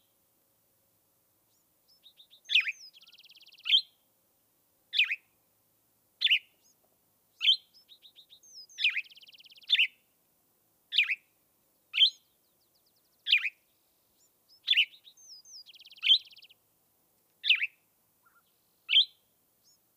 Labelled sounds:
Grey Vireo (Vireo vicinior)
- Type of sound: song